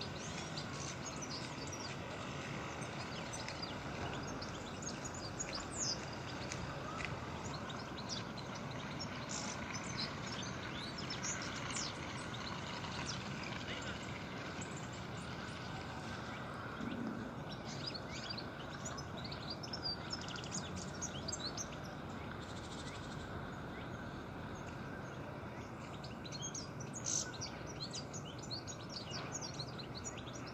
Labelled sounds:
European Goldfinch (Carduelis carduelis)
- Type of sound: song